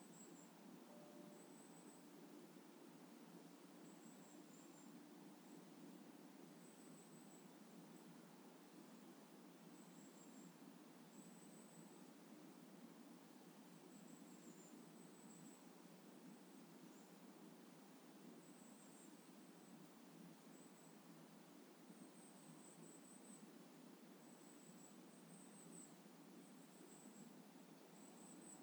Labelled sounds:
Goldcrest (Regulus regulus)
- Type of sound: call